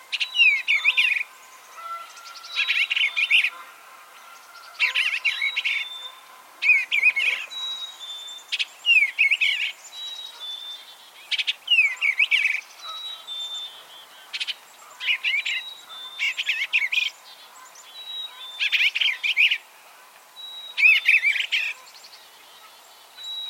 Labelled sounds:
Eastern Bluebird (Sialia sialis)
- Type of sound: song